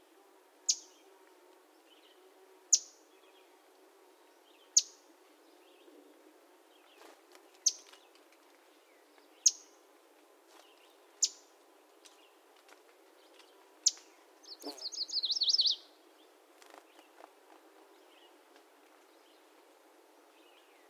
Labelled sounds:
Chestnut-sided Warbler (Setophaga pensylvanica)
- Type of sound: alarm call
- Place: Searsport, ME, United States
- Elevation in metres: 10
- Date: 2010-07-11 07:00
- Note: adult male near fledgling